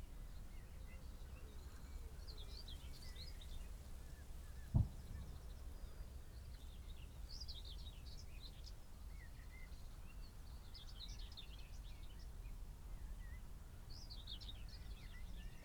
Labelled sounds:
Common Whitethroat (Curruca communis)
- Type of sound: song